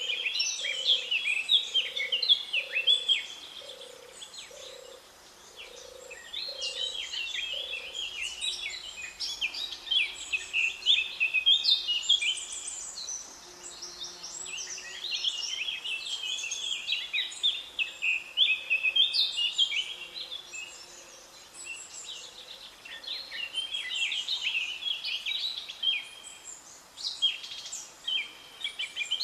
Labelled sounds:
Eurasian Blackcap (Sylvia atricapilla)
- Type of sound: song